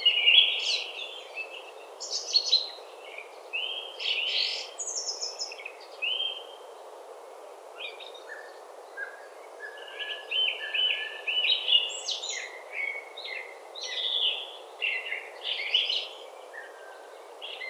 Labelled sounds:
Song Thrush (Turdus philomelos)
- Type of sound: song